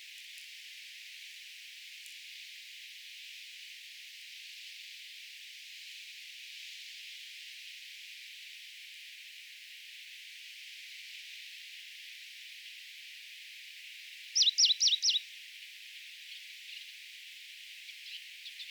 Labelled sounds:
Dusky Warbler (Phylloscopus fuscatus)
- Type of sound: song